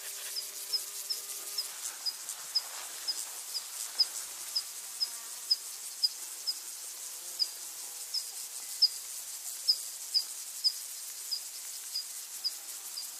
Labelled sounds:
Water Pipit (Anthus spinoletta)
- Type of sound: alarm call
- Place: Ceillac, Hautes-Alpes, Provence-Alpes-Côte d'Azur, France
- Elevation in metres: 2500
- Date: 2020-08-05 14:00